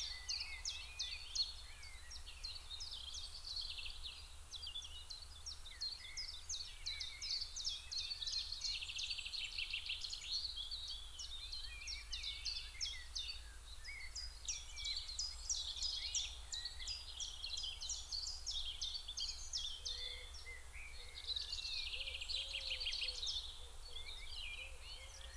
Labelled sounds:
Common Chiffchaff (Phylloscopus collybita)
- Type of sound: song